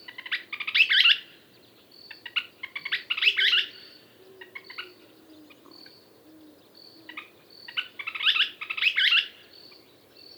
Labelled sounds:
Western Kingbird (Tyrannus verticalis)
- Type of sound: song